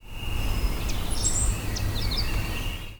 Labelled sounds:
Brown-headed Cowbird (Molothrus ater)
- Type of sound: song
- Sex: male
- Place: Lawrence Woods SNP, United States
- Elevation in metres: 320
- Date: 2018-05-06 13:10
- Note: Natural vocalizations from a tree near the boardwalk